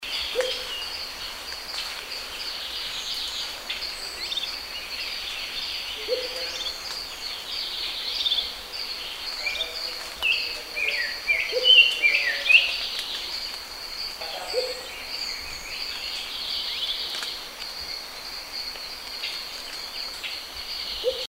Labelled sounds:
Pitta-like Ground Roller (Atelornis pittoides)
- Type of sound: song
- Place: Ranomafana National Park, Fianarantsoa, Madagascar
- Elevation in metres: 1100
- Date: 2013-11-06 07:30